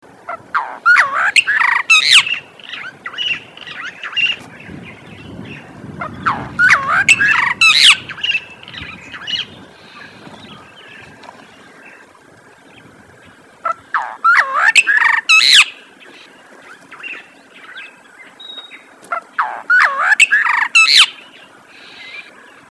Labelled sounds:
Burchell's Starling (Lamprotornis australis)
- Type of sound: song
- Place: Satara Camp, Kruger National Park, South Africa
- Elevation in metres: 270
- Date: 2011-10-23